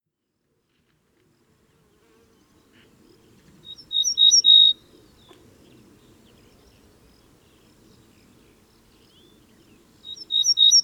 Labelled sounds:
Ortolan Bunting (Emberiza hortulana)
- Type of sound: song
- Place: Valli Grandi, Verona, Veneto, Italy
- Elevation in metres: 0
- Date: 2015-05-25 09:30